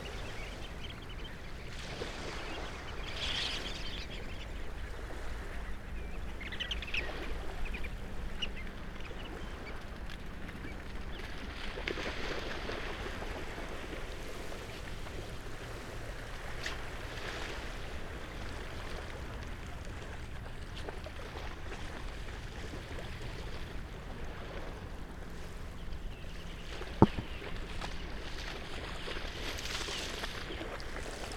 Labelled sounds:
Sanderling (Calidris alba)
- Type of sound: call